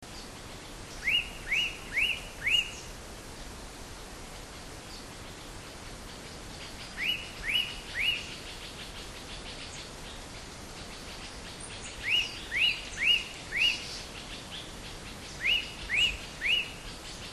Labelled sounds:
Black-backed Puffback (Dryoscopus cubla)
- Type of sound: song
- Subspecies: hamatus
- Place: Gwassi Hills, Kenya
- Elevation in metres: 2100
- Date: 2011-01-19 14:00